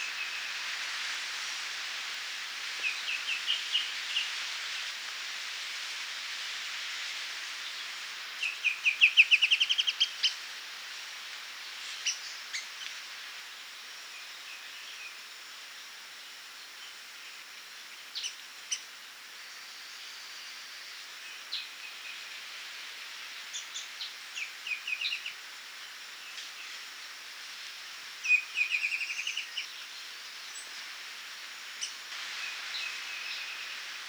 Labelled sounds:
Black-capped Becard (Pachyramphus marginatus)